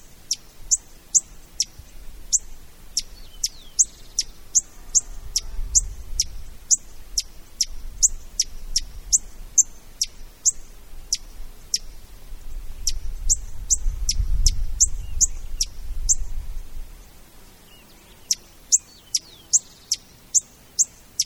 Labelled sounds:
White-vented Violetear (Colibri serrirostris)
- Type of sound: song